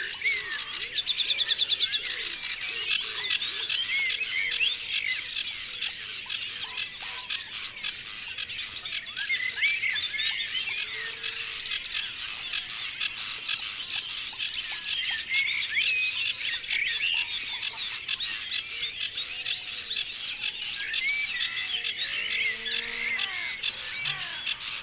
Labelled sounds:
Sedge Warbler (Acrocephalus schoenobaenus)